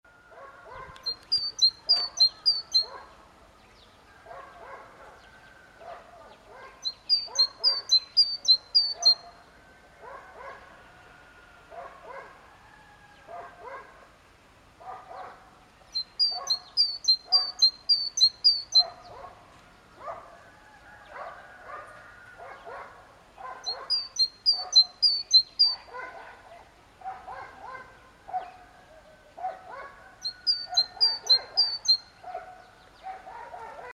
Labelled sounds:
Great Tit (Parus major)
- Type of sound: song
- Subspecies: major
- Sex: male
- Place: Toky, Pidvolochys'kyi district, Ternopil's'ka oblast, Ukraine
- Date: 2016-03-04